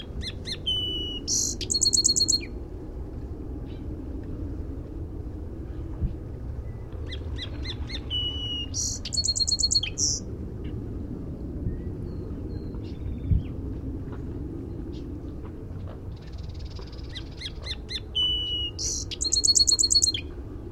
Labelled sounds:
Song Sparrow (Melospiza melodia)
- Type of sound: song
- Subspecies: mexicana
- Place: Ciénegas del Lerma, México, Mexico
- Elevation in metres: 2600
- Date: 2015-11-15 11:30